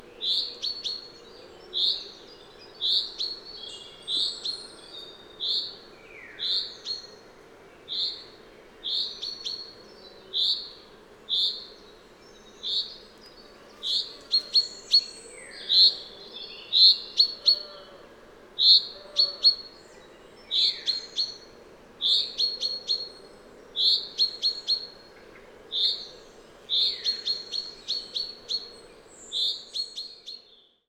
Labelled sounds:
Common Chaffinch (Fringilla coelebs)
- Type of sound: alarm call
- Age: adult
- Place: Arrondissement de Montbard (near Chassey), Côte-d'Or, Bourgogne-Franche-Comté, France
- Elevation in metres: 340
- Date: 2018-07-01 09:10